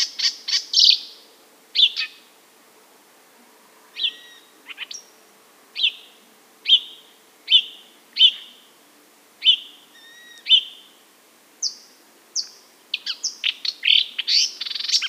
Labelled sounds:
Marsh Warbler (Acrocephalus palustris)
- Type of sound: song